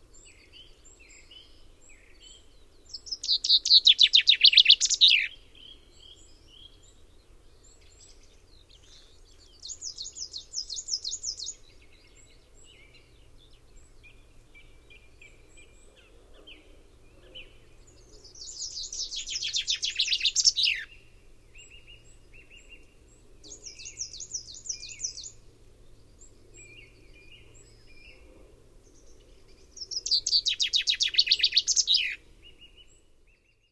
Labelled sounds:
Common Chaffinch (Fringilla coelebs)
- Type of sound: song